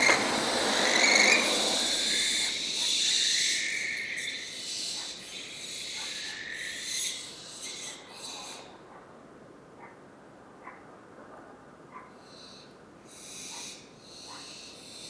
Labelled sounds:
Western Barn Owl (Tyto alba)